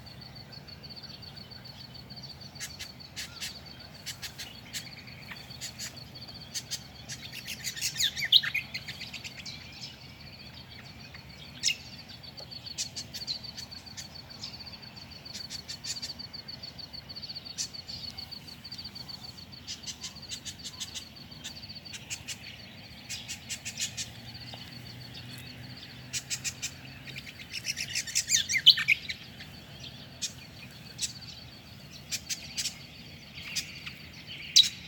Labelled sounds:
Brown Honeyeater (Lichmera indistincta)
- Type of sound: dawn song